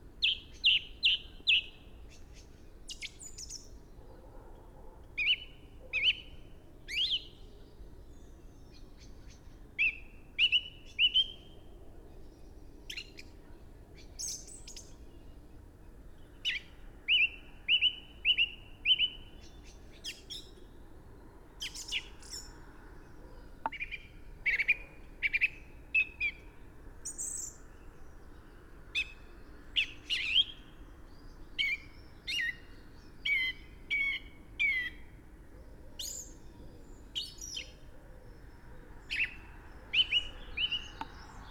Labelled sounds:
Song Thrush (Turdus philomelos)
- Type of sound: song
- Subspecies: clarkei
- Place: Great Britain (near Helperthorpe), North Yorkshire, England, United Kingdom
- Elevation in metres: 80
- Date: 2019-02-11 07:03